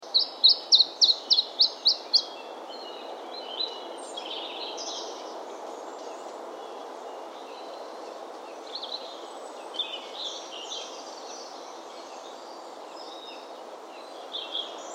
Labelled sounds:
Iberian Chiffchaff (Phylloscopus ibericus)
- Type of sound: subsong
- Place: Veiga de Pedramarrada, Carnota, Galicia, Spain
- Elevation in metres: 10
- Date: 2022-03-19 13:30